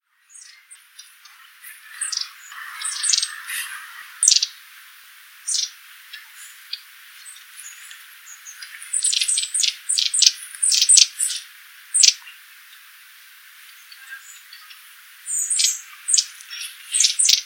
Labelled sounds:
Long-tailed Tit (Aegithalos caudatus)
- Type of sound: call
- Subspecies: europaeus
- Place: Eriskircher Ried FN, Germany
- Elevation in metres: 400
- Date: 2016-08-13 10:30